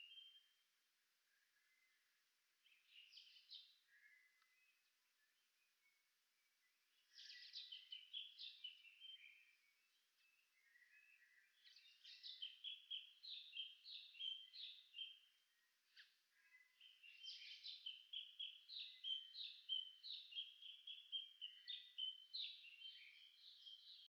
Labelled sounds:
Black Bulbul (Hypsipetes leucocephalus)
- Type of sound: call